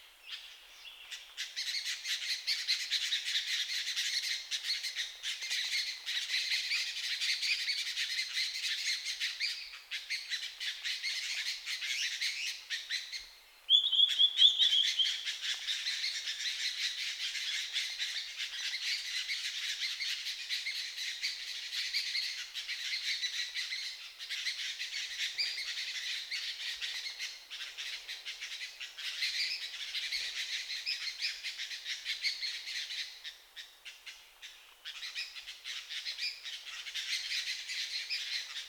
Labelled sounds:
Yellow-tufted Honeyeater (Lichenostomus melanops)
- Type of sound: alarm call